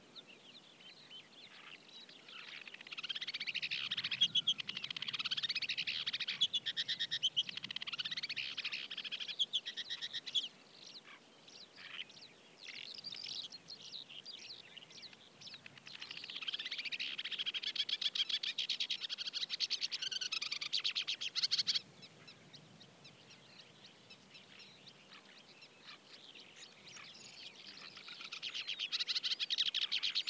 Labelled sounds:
Sykes's Warbler (Iduna rama)
- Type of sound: song
- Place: Taukum Desert, Kazakhstan
- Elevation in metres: 400
- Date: 2022-06-16 07:33
- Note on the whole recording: Seen, but visually not identified